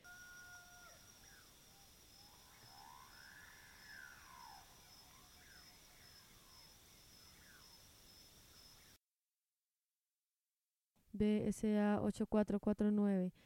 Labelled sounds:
Wattled Guan (Aburria aburri)
- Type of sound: song
- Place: Hacienda Tintiná, Cuenca río Tapias, Guadual y borde de cañada, Los Bohíos, Neira, Caldas, Colombia
- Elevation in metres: 830
- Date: 2002-04-04